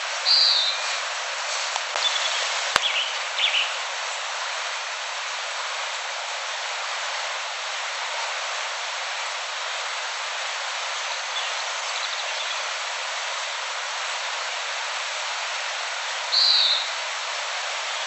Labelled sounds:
Western Wood Pewee (Contopus sordidulus)
- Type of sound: call
- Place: Hereford, Cochise County, Arizona, United States
- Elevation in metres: 1700
- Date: 2017-05-21 06:30
- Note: Recording filtered and amplified Bird calling from canopy above Ramsay Canyon Inn Flycatcher-type